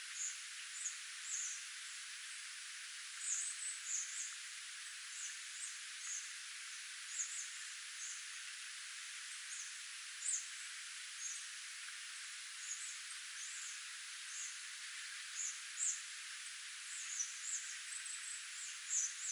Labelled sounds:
Hawfinch (Coccothraustes coccothraustes)
- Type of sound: call